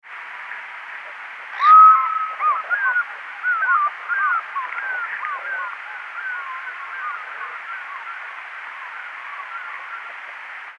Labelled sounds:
African Fish Eagle (Haliaeetus vocifer)
- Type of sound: song
- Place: Bushwillow Estate, Vaalkop Dam Nature Reserve, near Beestekraal, North West, South Africa
- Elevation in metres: 1000
- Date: 2015-12-31 09:30
- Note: Distant pair of Fish Eagles in duet